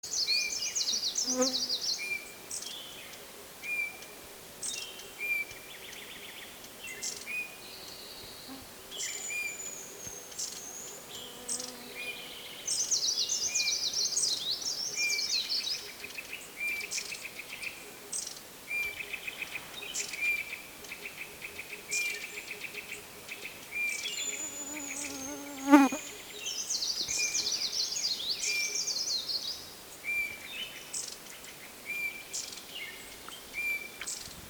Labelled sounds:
Eurasian Bullfinch (Pyrrhula pyrrhula)
- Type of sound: call, song
- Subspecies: rosacea
- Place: Lazovskiy rayon, Primorskiy kray, Russian Federation
- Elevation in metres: 900
- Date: 2016-06-10 08:30